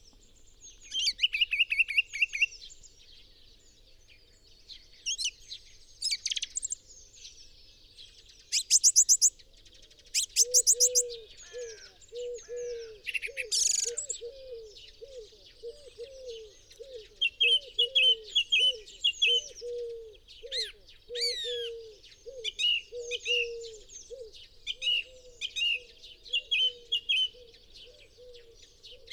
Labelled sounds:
Song Thrush (Turdus philomelos)
- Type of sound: song